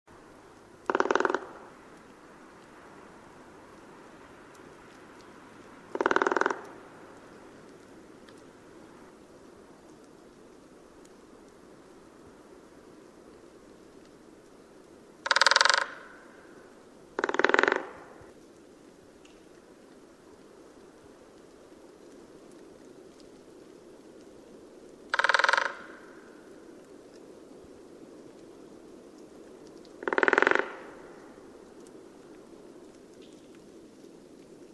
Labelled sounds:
Great Spotted Woodpecker (Dendrocopos major)
- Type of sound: drumming
- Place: Tivedens National Park, Västergötland, Sweden
- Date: 2011-03-13 08:03
- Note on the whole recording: Two females drumming in same tree